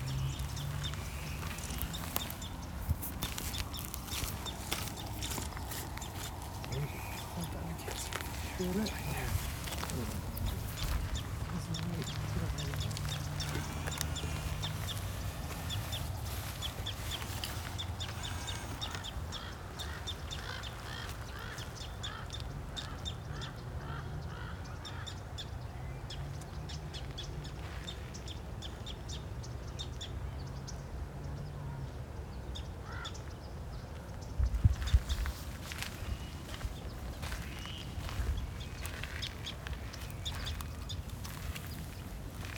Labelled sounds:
Winter Wren (Troglodytes hiemalis)
- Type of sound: call